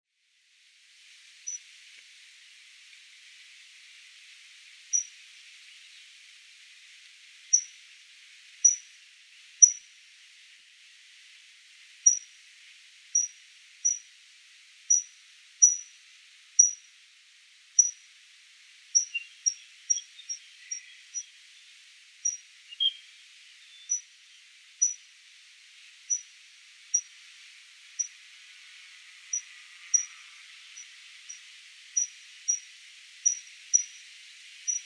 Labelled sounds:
Pale-legged Leaf Warbler (Phylloscopus tenellipes)
- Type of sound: call
- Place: Cape Nanhui, China
- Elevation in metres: 0
- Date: 2020-05-13 12:30